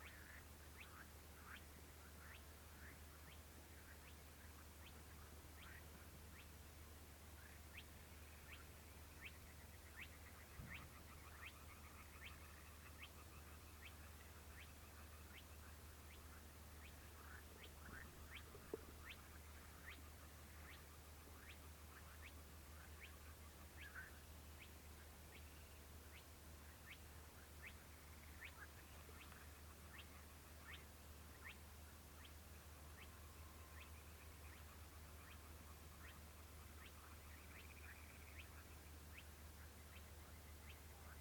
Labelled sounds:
Spotted Crake (Porzana porzana)
- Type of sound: song